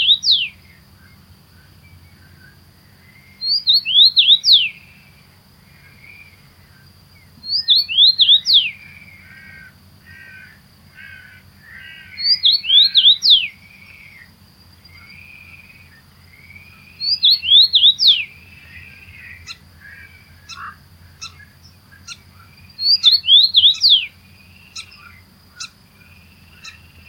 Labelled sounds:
Common Rosefinch (Carpodacus erythrinus)
- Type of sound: song